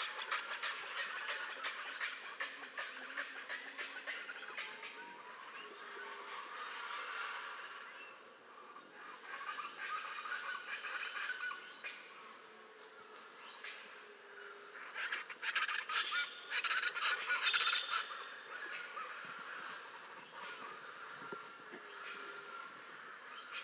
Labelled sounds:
Rufous-bellied Chachalaca (Ortalis wagleri)